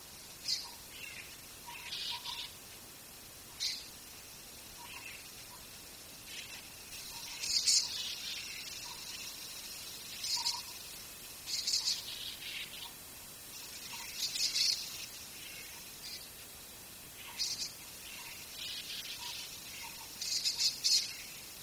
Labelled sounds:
White-bellied Erpornis (Erpornis zantholeuca)
- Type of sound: call, song
- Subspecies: canescens
- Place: (Phnom Aoral) ឃុំ ត្រពាំងជោ, ស្រុកឱរ៉ាល់, ខេត្តកំពង់ស្ពឺ, Cambodia
- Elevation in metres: 1700
- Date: 2015-02-13 15:30